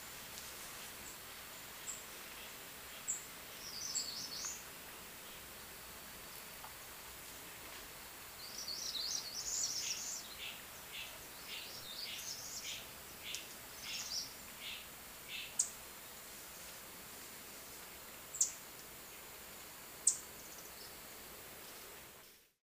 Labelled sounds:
Northern Parula (Setophaga americana)